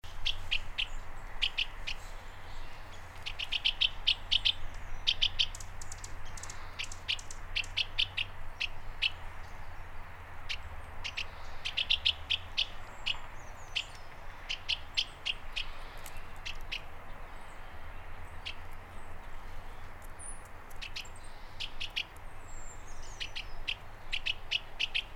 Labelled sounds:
Bewick's Wren (Thryomanes bewickii)
- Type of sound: call
- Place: Swan Lake, Victoria, Vancouver Island, BC, Canada
- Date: 2013-02-17 08:14